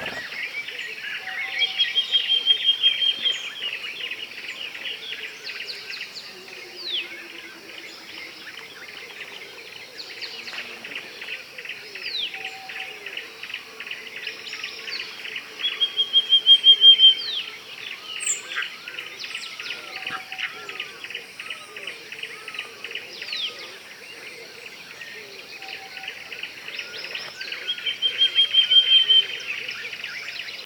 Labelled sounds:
Orange-breasted Bushshrike (Chlorophoneus sulfureopectus)
- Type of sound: song